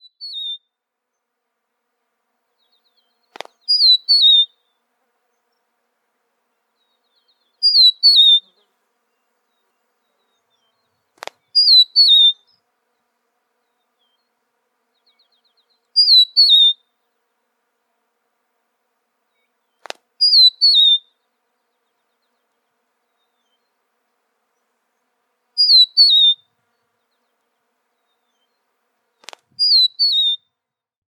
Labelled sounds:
Rufous-naped Lark (Mirafra africana)
- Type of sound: song
- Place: City of Matlosana (near Buffelsvallei), Southern DC, North West, South Africa
- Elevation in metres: 1400
- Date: 2022-03-27 09:30